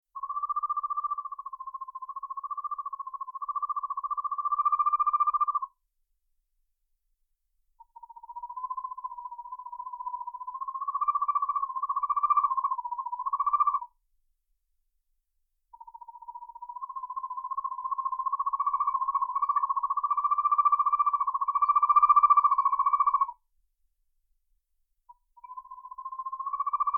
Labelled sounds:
Buff-fronted Owl (Aegolius harrisii)
- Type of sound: song
- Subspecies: iheringi
- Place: Mandirituba, PR, Brazil
- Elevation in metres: 925
- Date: 2007-09-05 21:15
- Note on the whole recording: The bird was being seen while I was recording it